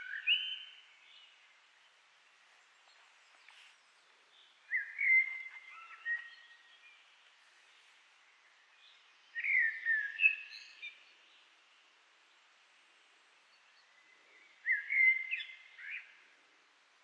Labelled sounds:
Common Blackbird (Turdus merula)
- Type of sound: song